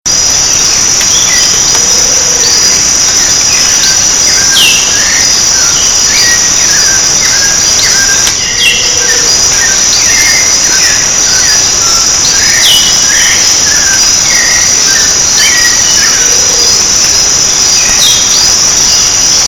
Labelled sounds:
Forest Thrush (Turdus lherminieri)
- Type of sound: song
- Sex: male
- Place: Trois Rivieres, Trois-Rivières, Basse-Terre, France
- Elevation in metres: 350
- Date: 2012-05-05 07:00